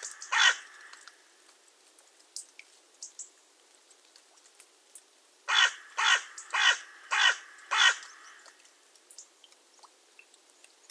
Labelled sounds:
Hooded Crow (Corvus cornix)
- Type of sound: call